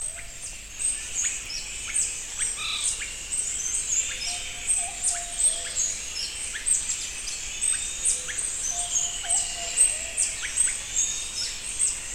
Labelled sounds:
Stripe-throated Hermit (Phaethornis striigularis)
- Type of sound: song
- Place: Bonampak, Chiapas, Mexico
- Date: 2003-04-09 08:30
- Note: ID certainty 100%. (Archiv. tape 163 side A track 7 seq. A)